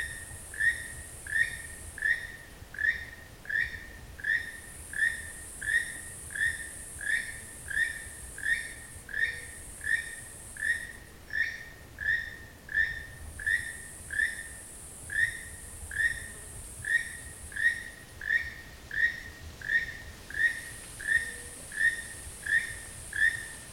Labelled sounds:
Keel-billed Toucan (Ramphastos sulfuratus)
- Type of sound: song